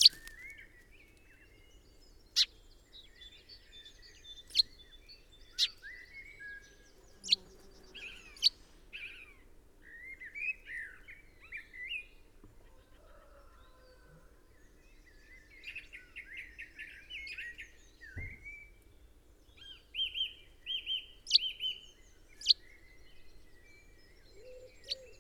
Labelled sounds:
Eurasian Tree Sparrow (Passer montanus)
- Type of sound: call